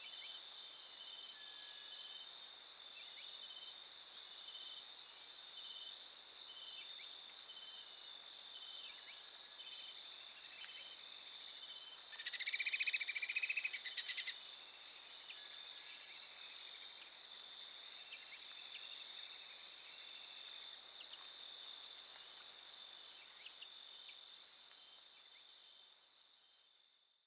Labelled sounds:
Gold-ringed Tanager (Bangsia aureocincta)
- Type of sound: song